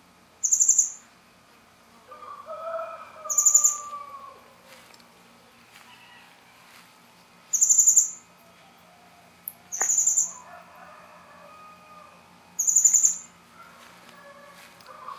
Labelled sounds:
Ferruginous Pygmy Owl (Glaucidium brasilianum)